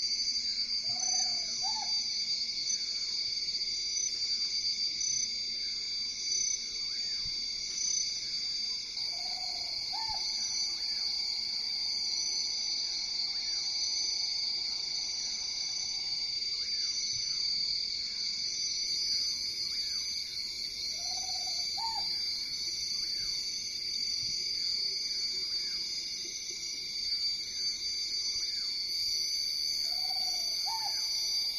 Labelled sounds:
Tropical Screech Owl (Megascops choliba)
- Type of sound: song
- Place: Hotel Tinamú Birding Nature Reserve, Colombia
- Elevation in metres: 1000
- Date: 2016-08-21 19:30